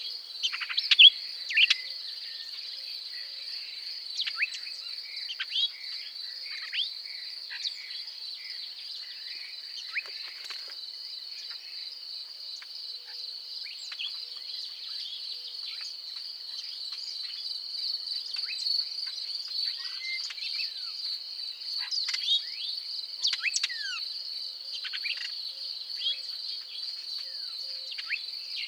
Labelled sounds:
Hooded Oriole (Icterus cucullatus)
- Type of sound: dawn song